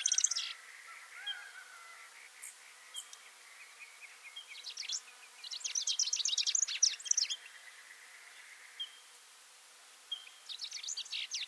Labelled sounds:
Rufous-crowned Sparrow (Aimophila ruficeps)
- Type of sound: song